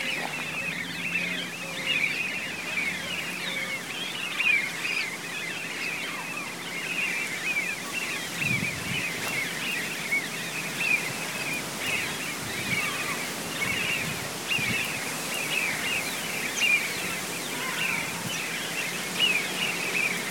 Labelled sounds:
Grey Hypocolius (Hypocolius ampelinus)
- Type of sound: call
- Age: adult
- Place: Mudayy, Dhofar, Oman
- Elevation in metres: 500
- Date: 2022-03-09 16:30
- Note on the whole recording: Flock of c. 15 birds feeding and loafing in a small patch of date palms